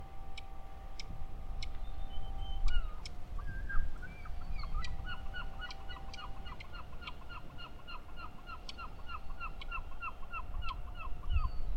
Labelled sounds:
Dusky Warbler (Phylloscopus fuscatus)
- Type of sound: call
- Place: Hel, Powiat pucki, Pomorskie, Poland
- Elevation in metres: 0
- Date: 2020-10-16 14:00